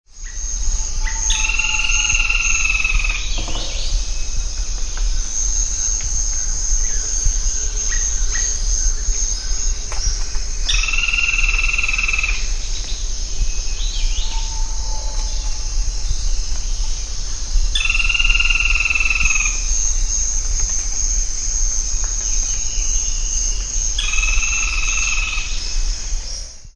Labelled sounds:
Olive-backed Foliage-gleaner (Automolus infuscatus)
- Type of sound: song
- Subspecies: infuscatus
- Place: ACTS, Loreto, Peru
- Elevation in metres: 120
- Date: 2010-06-13 6:55
- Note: After playback. Not seen